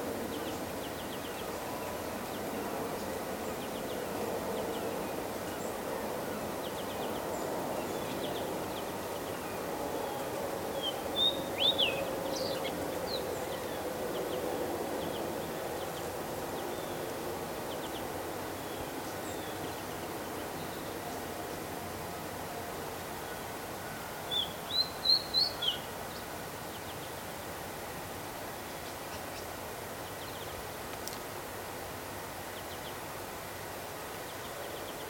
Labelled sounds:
Red Fox Sparrow (Passerella iliaca)
- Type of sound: song